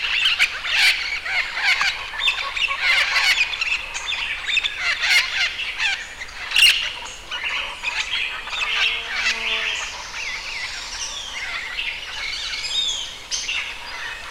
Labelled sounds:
Lilac-crowned Amazon (Amazona finschi)
- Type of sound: call
- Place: La Maria, Colima, Mexico
- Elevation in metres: 1200
- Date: 2002-03-27 11:30
- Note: ID certainty 100%. (Archiv. tape 142 side B track 50 seq. A)